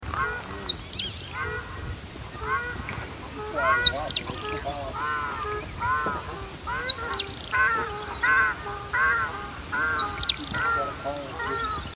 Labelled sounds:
South African Shelduck (Tadorna cana)
- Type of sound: call
- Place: Near intersection of R355 and road into Goegap Nature Reserve, Northern Cape, South Africa
- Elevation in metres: 798
- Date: 2003-09-17